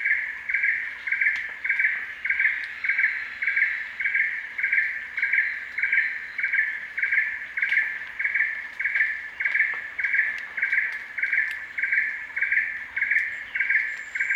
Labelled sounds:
Blue-eared Barbet (Psilopogon duvaucelii)
- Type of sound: song